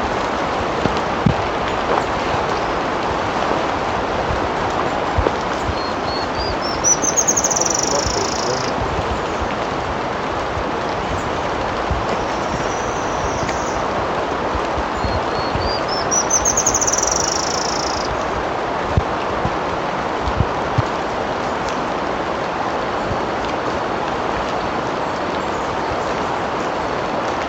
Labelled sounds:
Yellow-rumped Antwren (Euchrepomis sharpei)
- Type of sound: song